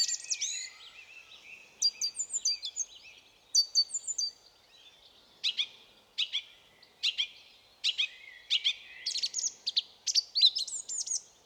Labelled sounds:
Song Thrush (Turdus philomelos)
- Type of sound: song